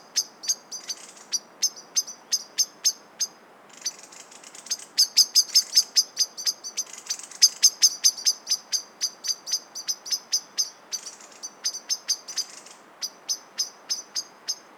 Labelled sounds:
Common Blackbird (Turdus merula)